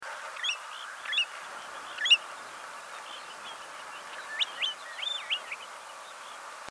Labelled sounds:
American Golden Plover (Pluvialis dominica)
- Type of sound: flight display
- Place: Gaswell Road, Barrow, North Slope Borough, Alaska, United States
- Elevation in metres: 0
- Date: 2015-06-12 11:22